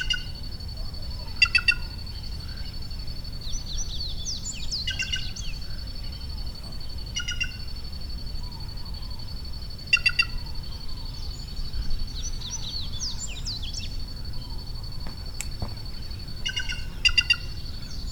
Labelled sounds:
White-naped Jay (Cyanocorax cyanopogon)
- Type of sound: call